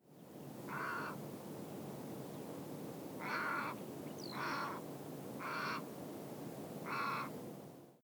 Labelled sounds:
Little Egret (Egretta garzetta)
- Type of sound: call
- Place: Bandar Torkaman, Golestan Province, Iran
- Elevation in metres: -30
- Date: 2019-11-25 12:00